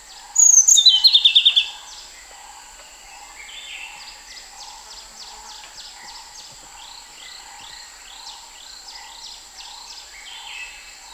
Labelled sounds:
Blue-throated Blue Flycatcher (Cyornis rubeculoides)
- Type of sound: song